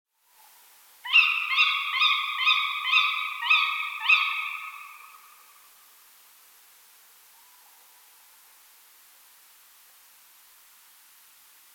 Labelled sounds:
Tawny Owl (Strix aluco)
- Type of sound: call
- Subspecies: aluco
- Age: adult
- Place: Gmina Kampinos (near Kampinos), warszawski zachodni, mazowieckie, Poland
- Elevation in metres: 90
- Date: 2021-03-06 5:00